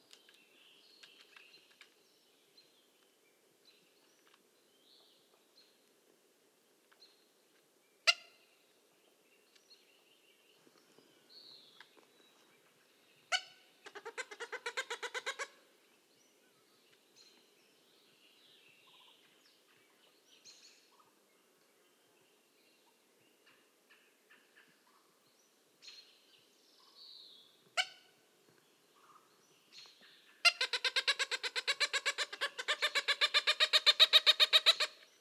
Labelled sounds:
Cooper's Hawk (Accipiter cooperii)
- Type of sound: call